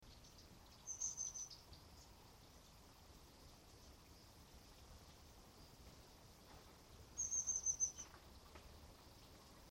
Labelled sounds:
Yellow-throated Fulvetta (Schoeniparus cinereus)
- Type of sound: call
- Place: Lava, Darjeeling, West Bengal, India
- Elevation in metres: 2100
- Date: 2015-12-24 08:31